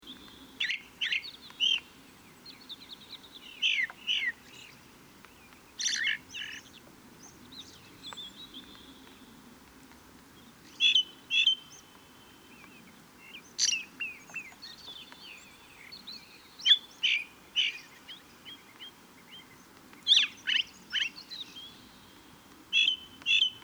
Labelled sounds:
Ring Ouzel (Turdus torquatus)
- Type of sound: song
- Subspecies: alpestris
- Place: Garmisch-Partenkirchen, Upper Bavaria, Bavaria, Germany
- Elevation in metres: 1700
- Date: 2014-04-26 19:00